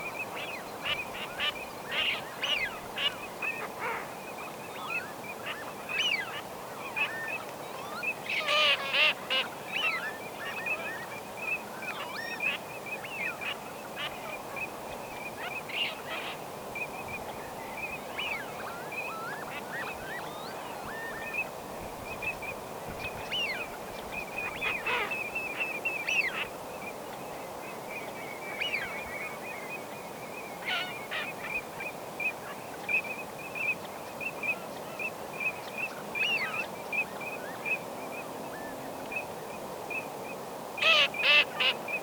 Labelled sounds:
Eurasian Wigeon (Mareca penelope)
- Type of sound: song